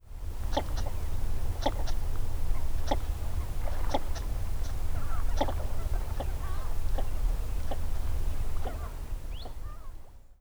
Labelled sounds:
Northern Shoveler (Spatula clypeata)
- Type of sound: call
- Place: Campo de San Juan (near Alcázar de San Juan), Ciudad Real, Castilla-La Mancha, Spain
- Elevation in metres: 650
- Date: 2024-01-21 10:10